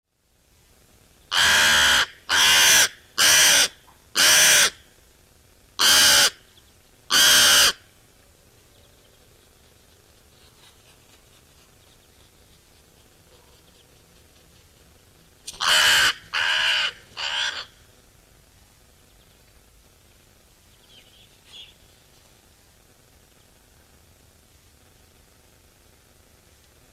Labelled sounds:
Hooded Crow (Corvus cornix)
- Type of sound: alarm call, call
- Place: Metsküla rand, Lääneranna vald, Lääne maakond, Estonia
- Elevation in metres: 0
- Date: 2018-01-03 11:16
- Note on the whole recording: Crow flies away screaming when a Fox aproaches the feeding place. A Magpie only calls (0:36, mixed with crow) when the Fox is at one meter distance, but stays where he is. Recorded from webcam Metsküla rand, Lihula vald, Laane, Estonia